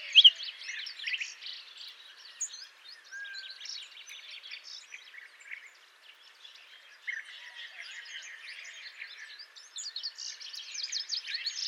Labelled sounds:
Black-headed Grosbeak (Pheucticus melanocephalus)
- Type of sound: song